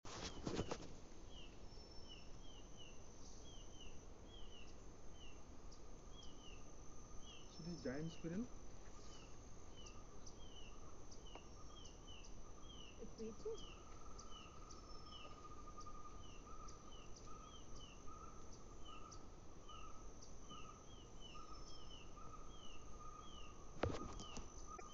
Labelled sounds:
Rusty-tailed Flycatcher (Ficedula ruficauda)
- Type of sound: call
- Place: Anali, Valparai, India
- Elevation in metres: 850
- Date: 2021-01-08 05:30